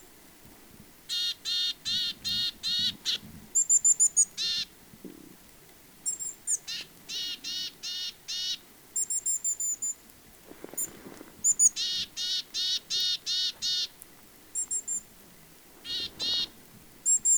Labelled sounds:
Willow Tit (Poecile montanus)
- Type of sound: call on Tawny owl